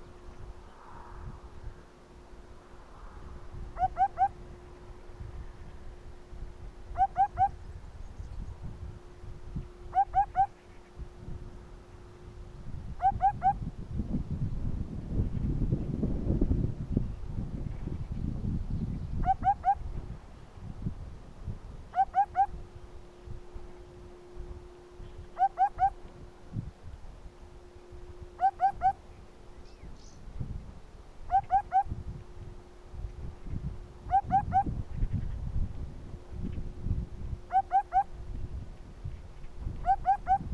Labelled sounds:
Eurasian Hoopoe (Upupa epops)
- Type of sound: call